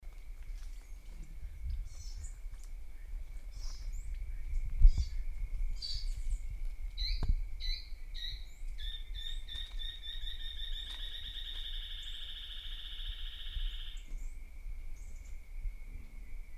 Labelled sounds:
Brown-rumped Tapaculo (Scytalopus latebricola)
- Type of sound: song
- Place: Cebolletas, Sierra Nevada de Santa Marta, Ciénaga, Magdalena, Colombia
- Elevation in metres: 2621
- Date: 2015-12-14 12:30